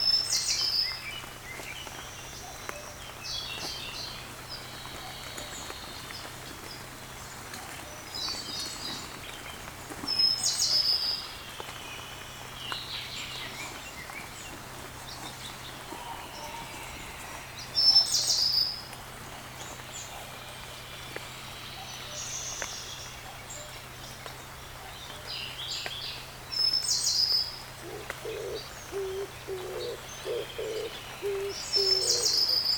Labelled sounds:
Tristram's Bunting (Emberiza tristrami)
- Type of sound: song